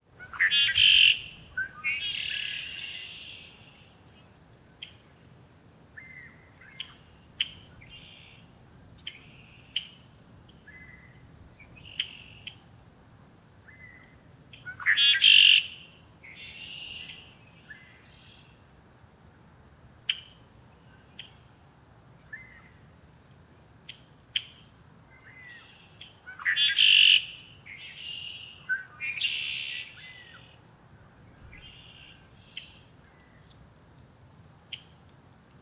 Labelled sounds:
Red-winged Blackbird (Agelaius phoeniceus)
- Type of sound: call, song
- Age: adult
- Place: Toronto, Toronto Division, Ontario, Canada
- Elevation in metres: 80
- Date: 2019-03-25 18:00
- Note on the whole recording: Audio Technica AT875r. Field near water